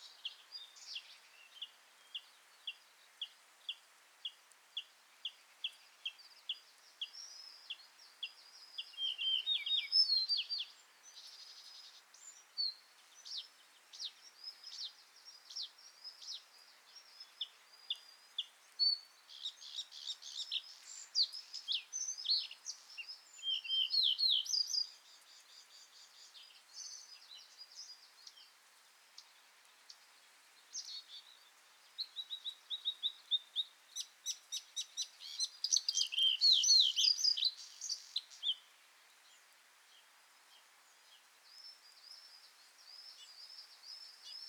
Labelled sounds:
Bluethroat (Luscinia svecica)
- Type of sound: song